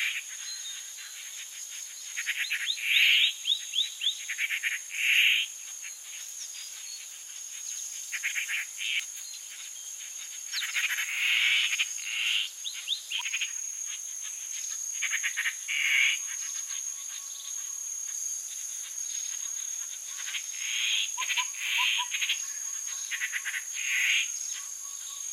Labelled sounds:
Fluffy-backed Tit-Babbler (Macronus ptilosus)